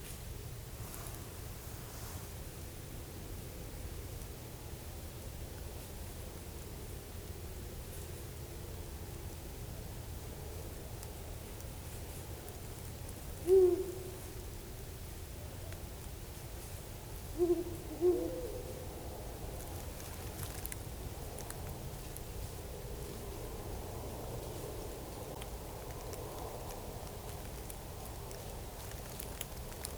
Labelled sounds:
Ural Owl (Strix uralensis)
- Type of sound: song